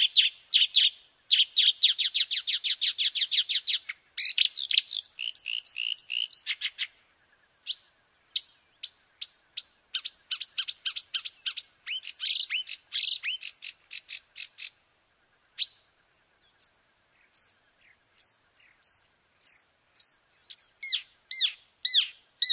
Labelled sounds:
Marsh Warbler (Acrocephalus palustris)